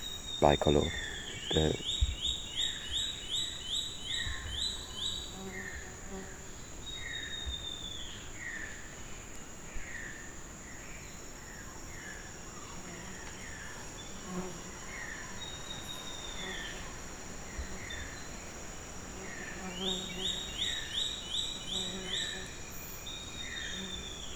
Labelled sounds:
Grey-bellied Hawk (Accipiter poliogaster)
- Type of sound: song